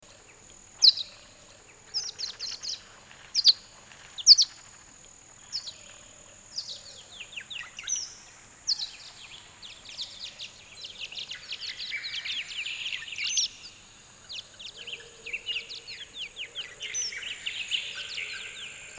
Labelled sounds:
Bahama Swallow (Tachycineta cyaneoviridis)
- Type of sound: call
- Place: The Y, South Abaco, Bahamas
- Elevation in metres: 10
- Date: 2016-05-19 08:40
- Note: a few calls from a small group of birds flying through tall, open pine forest